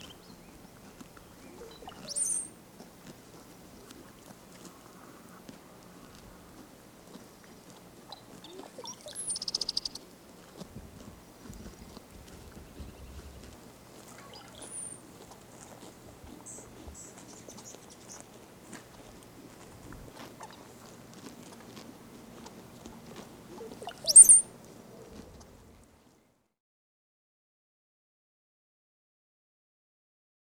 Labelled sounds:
Brown-headed Cowbird (Molothrus ater)
- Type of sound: song